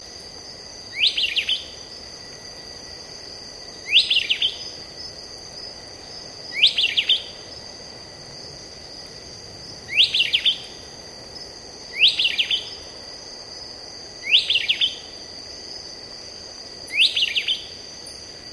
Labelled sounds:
Streaked Flycatcher (Myiodynastes maculatus)
- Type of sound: evening song, song
- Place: El Centinela, Los Altos de Cerro Azul, Panama
- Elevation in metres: 800
- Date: 2013-02-13 18:00
- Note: Evening song the same as dawn. Audio levels amplified to -1db and frequencies below 1000kHz rolled off